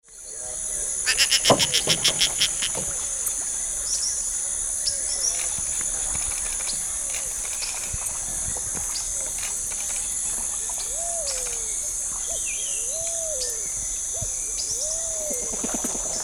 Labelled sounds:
Snail Kite (Rostrhamus sociabilis)
- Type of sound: Call?
- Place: Blanquillo Area, Madre de Dios, Peru
- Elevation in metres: 255
- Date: 2011-09-29 16:52
- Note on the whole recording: Subadult(?) - mostly blackish but with buffy throat and markings on face. Perched 2 m. above water at edge of oxbow lake. Camera (and other) noises in BG